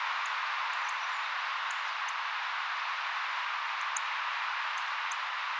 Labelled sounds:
Little Bunting (Emberiza pusilla)
- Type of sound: call
- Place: Baikal Ringing Station, Tankhoy, Irkutsk, Russian Federation
- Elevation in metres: 440
- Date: 2018-05-18 06:01